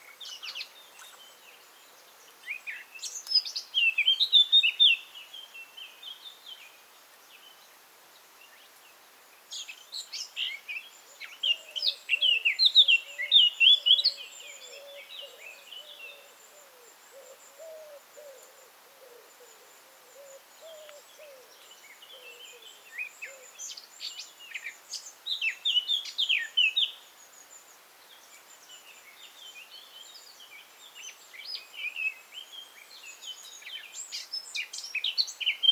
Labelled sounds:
Eurasian Blackcap (Sylvia atricapilla)
- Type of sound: song